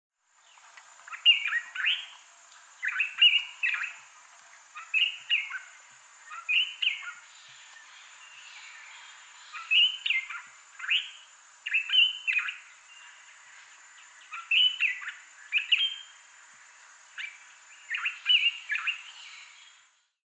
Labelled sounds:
African Red-eyed Bulbul (Pycnonotus nigricans)
- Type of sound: song
- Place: Erongo Wilderness Lodge, Namibia
- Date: 2016-11-12 5:30